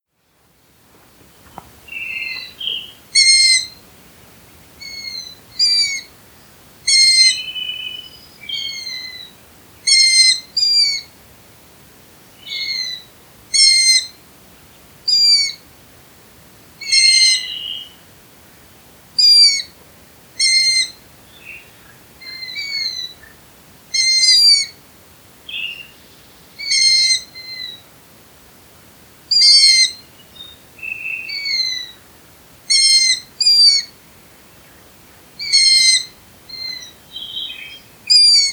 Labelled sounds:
Long-eared Owl (Asio otus)
- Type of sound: begging call
- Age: juvenile
- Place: Hoya de Huesca/Plana de Uesca (near Agüero), Huesca, Aragón, Spain
- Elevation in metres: 650
- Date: 2021-05-21 00:30
- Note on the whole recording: Noise-reduction -20db Normalized -6db